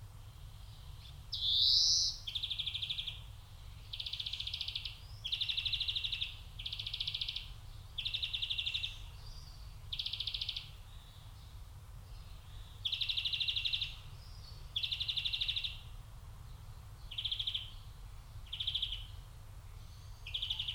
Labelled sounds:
European Greenfinch (Chloris chloris)
- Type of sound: song